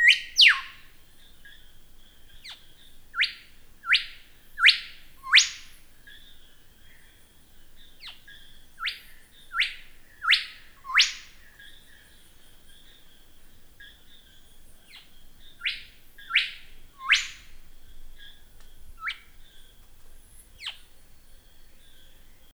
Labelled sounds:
Oriole Whistler (Pachycephala orioloides)
- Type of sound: song